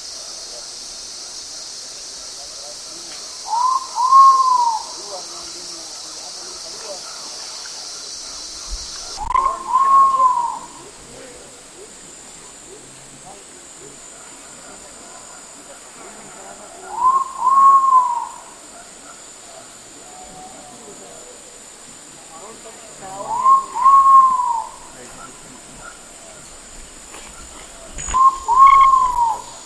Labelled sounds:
Ivory-breasted Pitta (Pitta maxima)
- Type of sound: song